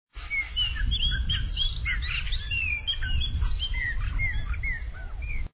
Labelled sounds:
Chopi Blackbird (Gnorimopsar chopi)
- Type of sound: song
- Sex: female, male
- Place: Santa Cruz de la Sierra Botanical Garden (near Santa Cruz de la Sierra), Provincia de Andrés Ibáñez, Departamento de Santa Cruz, Bolivia
- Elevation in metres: 380
- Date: 1998-10-06 10:00
- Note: Group singing of a trio of Chopi blackbirds. Mostly perched, but one bird did some brief fluttering flights above the other two